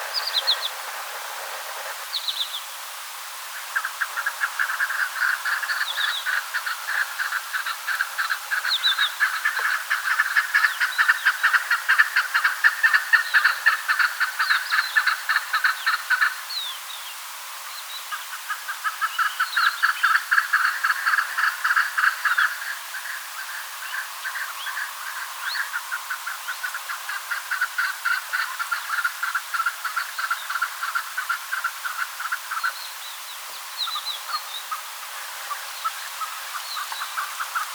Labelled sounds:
Crested Lark (Galerida cristata)
- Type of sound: call
- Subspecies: cypriaca
- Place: Tochni, Larnaka, Cyprus
- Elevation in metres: 100
- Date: 2016-07-25 09:00
- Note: calls of birds heard alongside very noisy calls of Chukar partridges